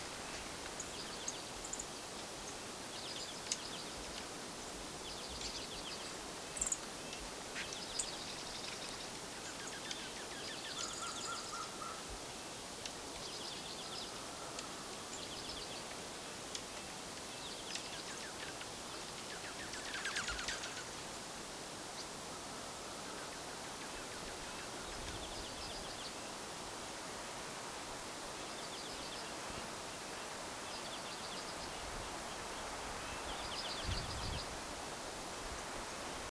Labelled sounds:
Dark-eyed Junco (Junco hyemalis)
- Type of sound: call, song
- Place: Swift Dam Area, Pondera County, Montana, United States
- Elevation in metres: 1400
- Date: 2017-03-25 15:58